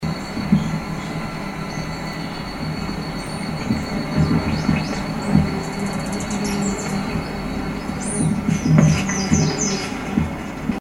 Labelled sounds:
Collared Inca (Coeligena torquata)
- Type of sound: song
- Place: Municipio El Calvario (Meta), Colombia
- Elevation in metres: 2100
- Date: 2012-03-03 09:05